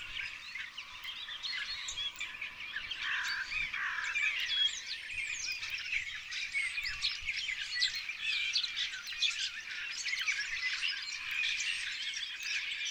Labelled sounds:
Common Starling (Sturnus vulgaris)